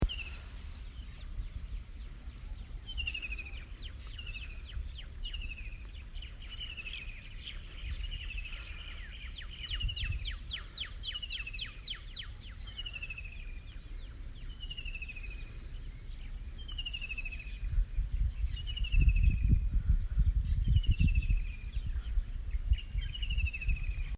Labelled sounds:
White-throated Kingfisher (Halcyon smyrnensis)
- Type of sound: song
- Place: Ci Lake, Kinmen, Taiwan
- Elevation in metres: 0
- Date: 2016-04-17 07:00